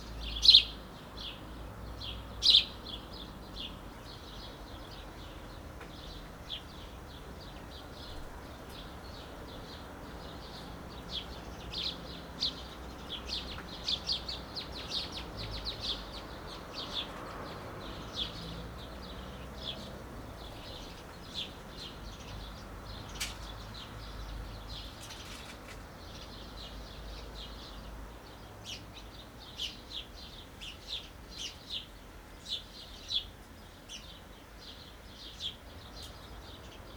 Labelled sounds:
House Sparrow (Passer domesticus)